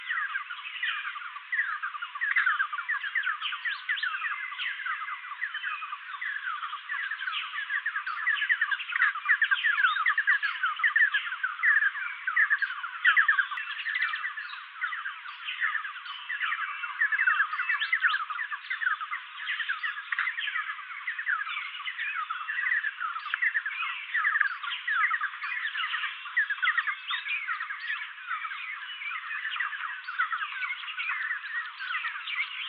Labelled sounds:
Red-and-yellow Barbet (Trachyphonus erythrocephalus)
- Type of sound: song
- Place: Karatu, Arusha Region, Tanzania
- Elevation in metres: 1500
- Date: 2018-06-10 08:00